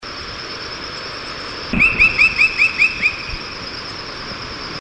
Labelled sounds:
Lineated Woodpecker (Dryocopus lineatus)
- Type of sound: song
- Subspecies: fuscipennis
- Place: Santo Domingo: Loma Panecillo, Ecuador
- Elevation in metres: 700
- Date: 1991-11-15 6:25